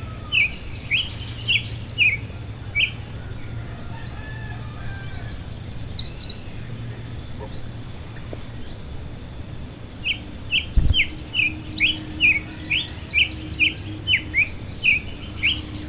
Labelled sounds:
Slate-throated Whitestart (Myioborus miniatus)
- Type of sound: song